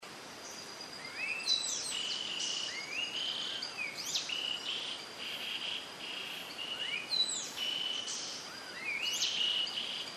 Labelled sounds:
Bronze-green Euphonia (Euphonia mesochrysa)
- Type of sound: song
- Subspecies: mesochrysa
- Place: Bosque Protector Colonso, Tena, Napo, Ecuador
- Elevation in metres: 1350
- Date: 2011-12-11 08:00